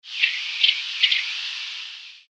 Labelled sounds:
Ticking Doradito (Pseudocolopteryx citreola)
- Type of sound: song
- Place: Pichi Renaico, IX Region, Chile
- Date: 2004-11-18